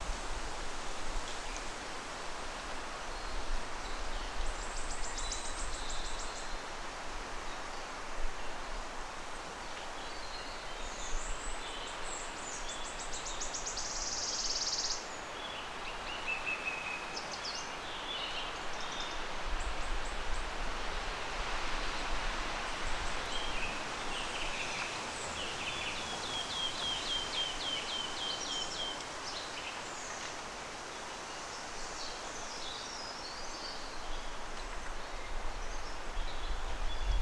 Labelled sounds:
Wood Warbler (Phylloscopus sibilatrix)
- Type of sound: call, song
- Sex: male
- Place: Great Britain (near Redlynch), Hampshire, England, United Kingdom
- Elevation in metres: 120
- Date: 2021-05-04 09:42